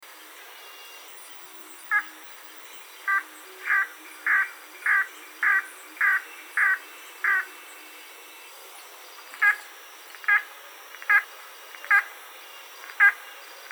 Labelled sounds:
Rio de Janeiro Antbird (Cercomacra brasiliana)
- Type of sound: song
- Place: Volta Redonda, Rio de Janeiro, Brazil
- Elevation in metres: 460
- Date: 2019-04-05 10:00